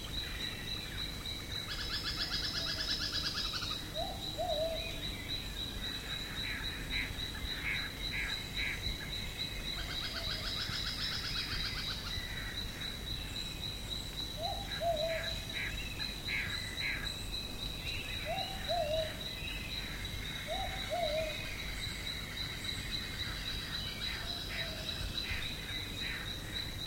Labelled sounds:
Rufous-tailed Foliage-gleaner (Anabacerthia ruficaudata)
- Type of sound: song